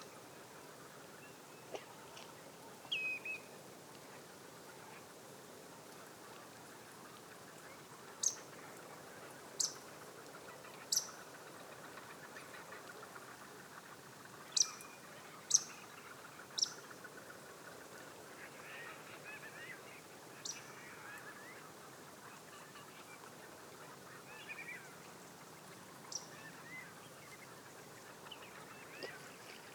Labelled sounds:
Pied Kingfisher (Ceryle rudis)
- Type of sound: call